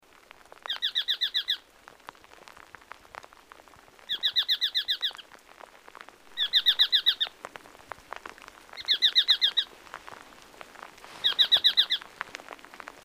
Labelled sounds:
Paramo Tapaculo (Scytalopus opacus)
- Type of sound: call
- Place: Nevado del Ruiz, Colombia
- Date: 2010-04-12